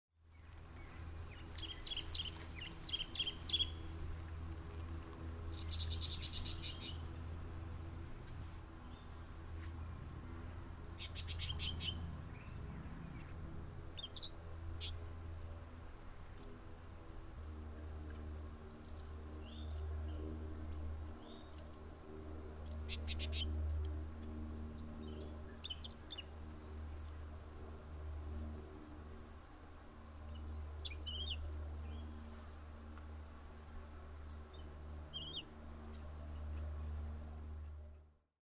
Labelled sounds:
Redthroat (Pyrrholaemus brunneus)
- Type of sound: call
- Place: Ikara-Flinders Ranges National Park, South Australia, Australia
- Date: 2023-10-22 16:00